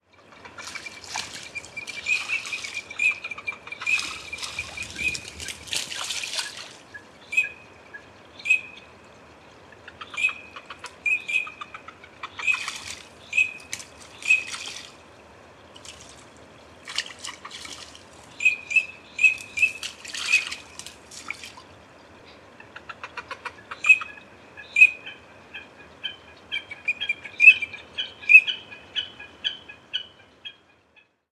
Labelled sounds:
Eurasian Teal (Anas crecca)
- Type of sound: call
- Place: Fårskäret, Nordmaling Municipality, Västerbottens län, Sweden
- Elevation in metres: 0
- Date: 2022-05-07 04:00